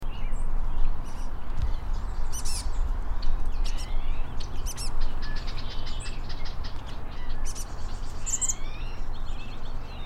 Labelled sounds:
Chestnut-backed Chickadee (Poecile rufescens)
- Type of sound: call
- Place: Swan Lake, Victoria, Vancouver Island, BC, Canada
- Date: 2013-04-14 08:06